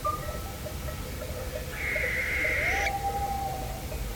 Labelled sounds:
Western Barn Owl (Tyto alba)
- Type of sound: nocturnal flight call
- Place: Sare, Pyrénées-Atlantiques, Nouvelle-Aquitaine, France
- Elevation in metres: 440
- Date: 2021-08-29 00:55